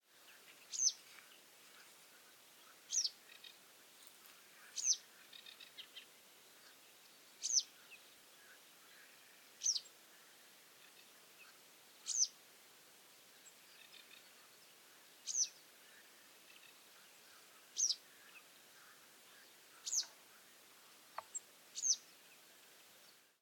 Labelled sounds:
Citrine Wagtail (Motacilla citreola)
- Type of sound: call
- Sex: female
- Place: near Jagłowo, Gmina Suchowola, Sokółka County, podlaskie, Poland
- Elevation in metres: 110
- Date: 2022-06-05 17:15
- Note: river with dense bushes, wet meadow